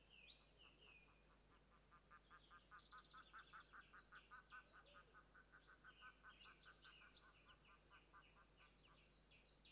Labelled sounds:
Red-throated Loon (Gavia stellata)
- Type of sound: flight call
- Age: adult
- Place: Isle of Rum, Scotland, United Kingdom
- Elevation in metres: 10
- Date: 2021-04-10 06:17